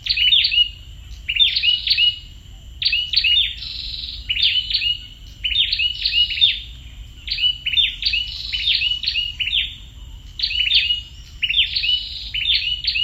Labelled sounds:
Ashy Tailorbird (Orthotomus ruficeps)